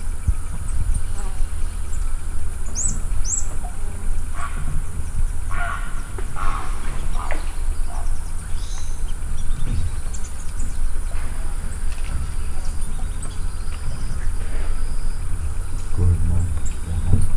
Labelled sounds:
Orange-fronted Plushcrown (Metopothrix aurantiaca)
- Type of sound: call
- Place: Muyuna Lodge, Loreto, Peru
- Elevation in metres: 120
- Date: 2010-06-08 15:50
- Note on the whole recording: At least 4 birds present